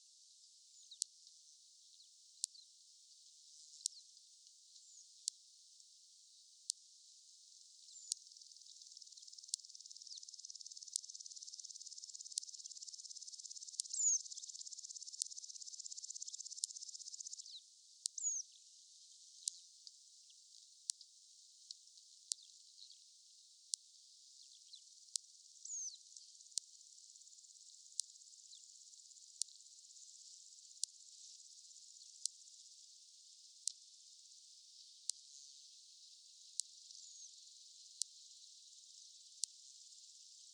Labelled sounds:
Red-throated Pipit (Anthus cervinus)
- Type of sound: flight call
- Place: Albussac, Corrèze, Nouvelle-Aquitaine, France
- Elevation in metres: 500
- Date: 2021-10-09 12:56